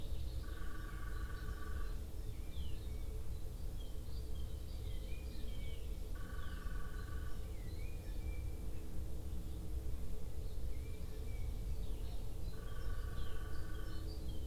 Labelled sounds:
Lesser Spotted Woodpecker (Dryobates minor)
- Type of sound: drumming
- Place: Landerneau, Finistère, Bretagne, France
- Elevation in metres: 70
- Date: 2020-03-22 07:00